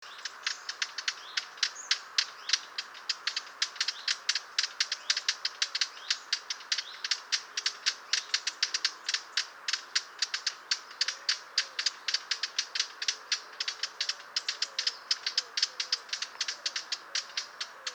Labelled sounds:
Eurasian Blackcap (Sylvia atricapilla)
- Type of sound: alarm call
- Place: Nozières, Cher, Centre, France
- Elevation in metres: 150
- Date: 2013-08-26 17:30
- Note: 2 individus